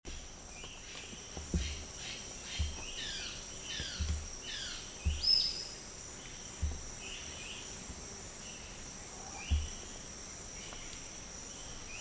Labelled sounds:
Sulphury Flycatcher (Tyrannopsis sulphurea)
- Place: PNN Chiribiquete, cunaré- Amú, Colombia
- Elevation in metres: 350
- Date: 2001-01-02